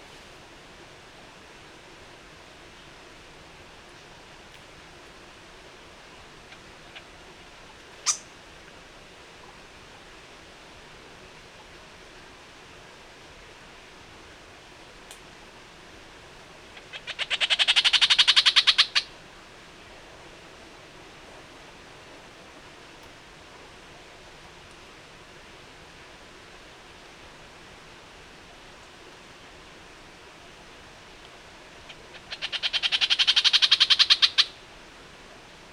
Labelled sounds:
Bolivian Recurvebill (Syndactyla striata)
- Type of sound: song